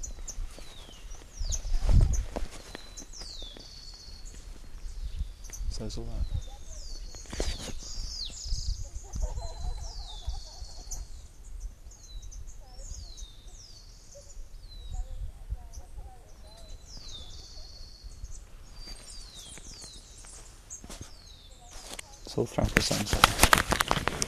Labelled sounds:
Blue-capped Tanager (Sporathraupis cyanocephala)
- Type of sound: song
- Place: RNA El Dorado, Sierra de Santa Marta, Magdalena, Colombia
- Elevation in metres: 1800